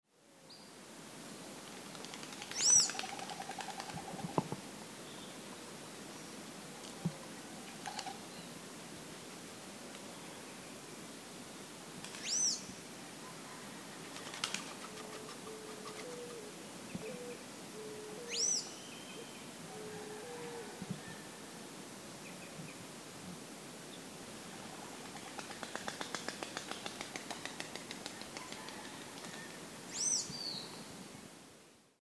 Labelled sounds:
West Peruvian Dove (Zenaida meloda)
- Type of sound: song
- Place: Reserva Natural La Ceiba (Zapotillo - Loja) Cabeza de Toro, Ecuador
- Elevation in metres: 460
- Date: 2014-09-05 07:00